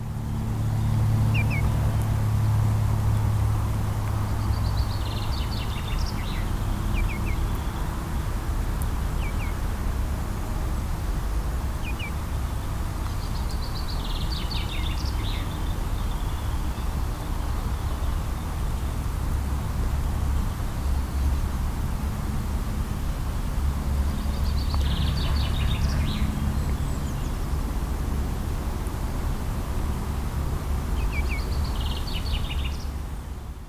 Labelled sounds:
Common Greenshank (Tringa nebularia)
- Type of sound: flight call
- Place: Badian, Thoiry, Ain, France
- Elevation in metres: 440
- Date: 2013-07-12 10:00